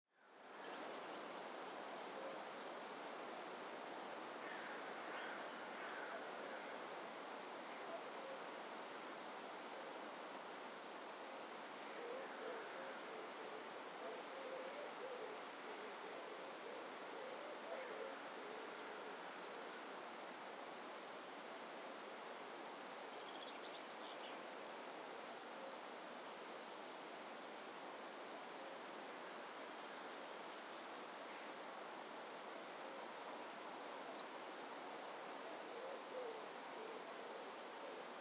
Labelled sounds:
Common Chaffinch (Fringilla coelebs)
- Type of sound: call
- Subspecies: transcaspia
- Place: Khakestar, Razavi Khorasan Province, Iran
- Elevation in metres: 1600
- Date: 2022-05-02 10:30